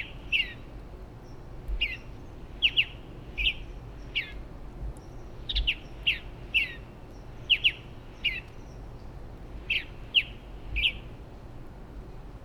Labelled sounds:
Western Bluebird (Sialia mexicana)
- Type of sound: song